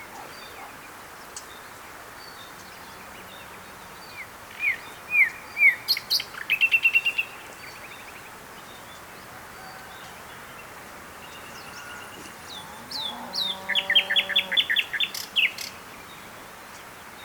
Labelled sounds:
Common Nightingale (Luscinia megarhynchos)